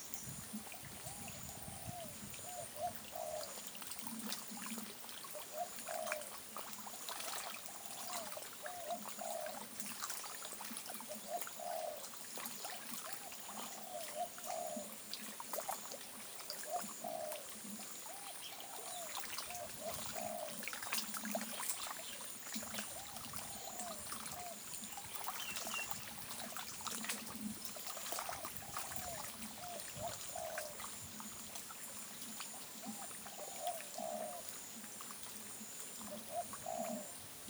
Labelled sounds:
Spotted Dove (Spilopelia chinensis)
- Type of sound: song